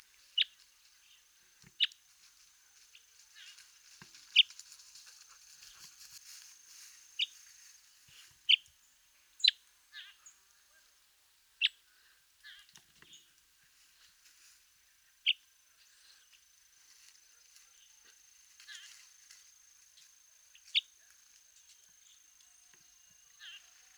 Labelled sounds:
Grey Silky-flycatcher (Ptiliogonys cinereus)
- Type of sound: call
- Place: Santiago Etla, San Pablo Etla, Oaxaca, Mexico
- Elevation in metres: 1700
- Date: 2021-03-16 08:30